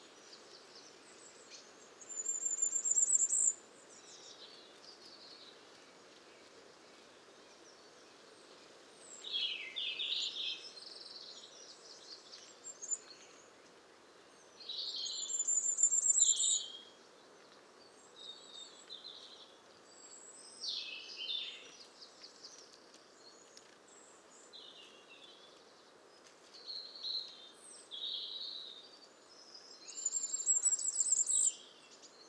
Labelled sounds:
Common Firecrest (Regulus ignicapilla)
- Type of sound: song
- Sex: male
- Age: adult
- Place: Valle del Liebana, Spain
- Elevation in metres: 800
- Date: 2024-03-12 10:30
- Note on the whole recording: Bird singing perched on an oak branch. Habitat: mountain, oak forest